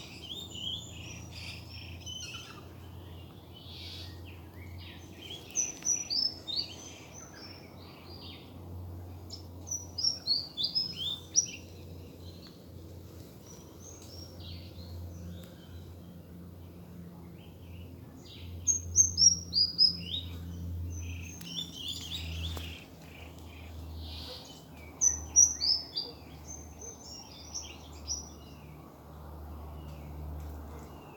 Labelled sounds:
Arafura Fantail (Rhipidura dryas)
- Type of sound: song